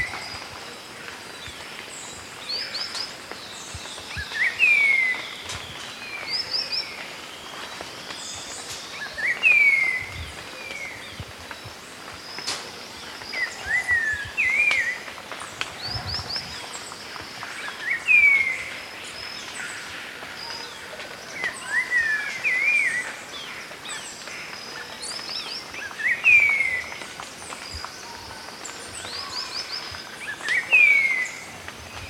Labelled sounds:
Slate-colored Grosbeak (Saltator grossus)
- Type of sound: song